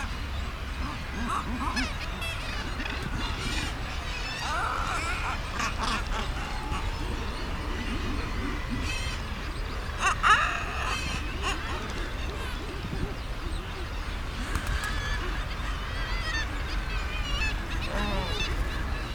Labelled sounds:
Common Murre (Uria aalge)
- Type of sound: call